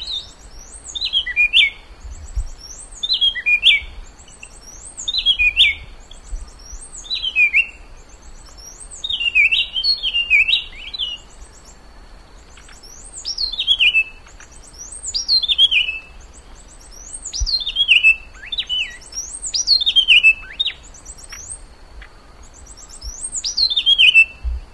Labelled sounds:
Grey-breasted Wood Wren (Henicorhina leucophrys)